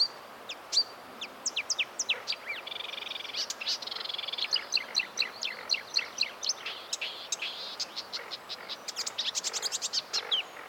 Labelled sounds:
Marsh Warbler (Acrocephalus palustris)
- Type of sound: song